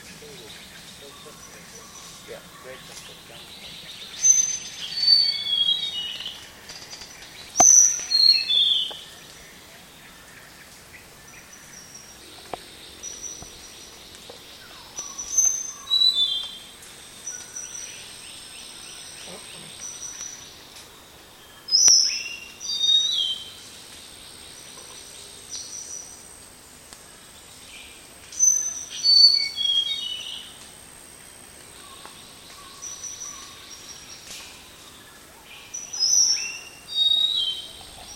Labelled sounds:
Grey-chested Jungle Flycatcher (Cyornis umbratilis)
- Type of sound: song